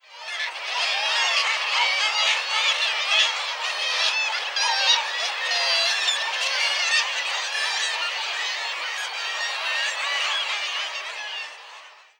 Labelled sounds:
Black-legged Kittiwake (Rissa tridactyla)
- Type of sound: call, flight call, song
- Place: Vardø, Finnmark, Norway
- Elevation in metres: 150
- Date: 2011-04-07 12:30
- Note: birdcliff soundscape